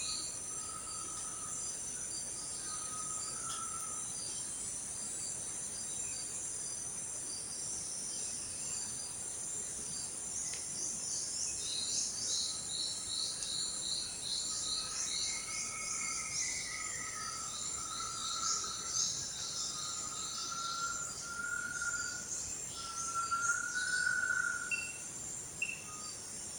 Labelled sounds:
Great Tinamou (Tinamus major)
- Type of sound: song